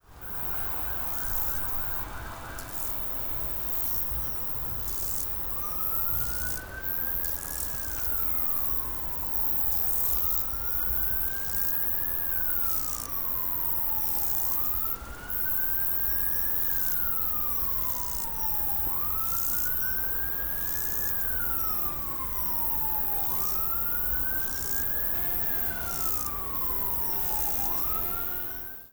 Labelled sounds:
Field Grasshopper (Chorthippus brunneus)
- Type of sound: calling song
- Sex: male
- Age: adult
- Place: King's Lynn and West Norfolk District (near South Wootton), Norfolk, England, United Kingdom
- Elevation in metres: 30
- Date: 2023-07-10 10:30